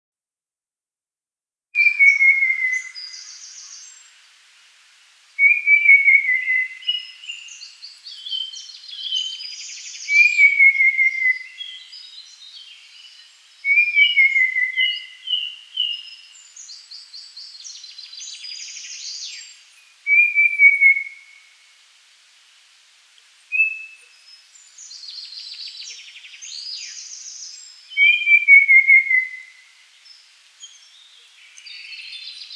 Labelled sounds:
Mistle Thrush (Turdus viscivorus)
- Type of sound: song
- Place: Hagenheimer Wald near Hofstetten, Landsberg /Lech, Oberbayern, Bayern, Germany
- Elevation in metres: 700
- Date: 2009-05-01 08:38
- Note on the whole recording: First in 2008 I heard this Mistle Thrush with its „endless“ sequences of a very special düdüdü-motive, very loudly and powerful. Look at my first note in XC187615.. In the following years soon this motive was introduced in other Mistle Thrush songs in this wood, often not as clear as in the songs of the Mistle Thrush I heard first, and since 2012 the long düdüdü-sequences of the first years were over. In 2015 the düdüdü-motive completely seemed to be gone. But in 2016 it was back and to be heard in its old powerful loudlyness in the songs of at least two Mistle Thrushs in the north and south area of the wood. If one of them still is the same individuum as in first time, I can't decide, specially because even in the first years in the course of springtime the long sequences were shortened. Now I put 25 recordings into xeno-canto to show the development of this extravagant motive over the time of nine seasons